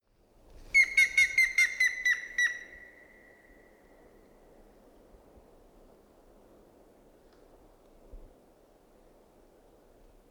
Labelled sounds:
Grey-headed Woodpecker (Picus canus)
- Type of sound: song
- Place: Laeva Parish, Tartumaa, Estonia
- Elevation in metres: 50
- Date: 2019-03-20 07:00